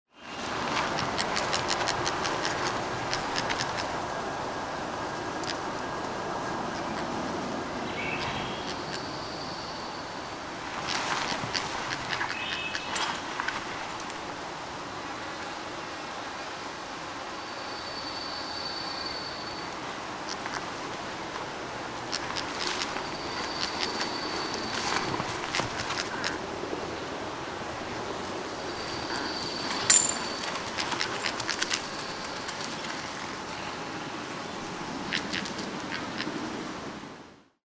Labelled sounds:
Spruce Grouse (Canachites canadensis)
- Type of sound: call
- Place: Chena River, North Pole, Fairbanks North Star, Alaska, United States
- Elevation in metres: 150
- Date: 2016-06-09 15:30
- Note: Soft calls when approaching a male bird to about 5m